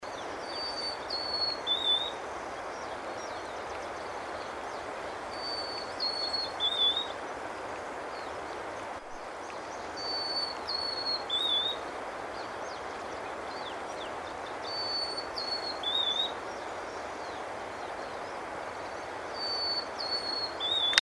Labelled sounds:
Buff-breasted Mountain Tanager (Dubusia taeniata)
- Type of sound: song
- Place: Azuay, Ecuador
- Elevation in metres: 3200
- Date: 2014-11-05 08:00